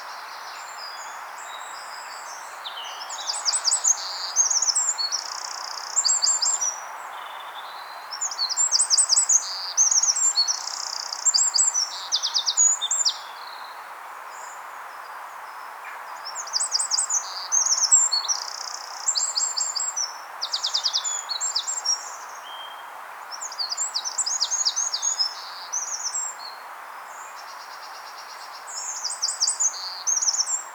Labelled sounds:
Eurasian Wren (Troglodytes troglodytes)
- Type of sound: song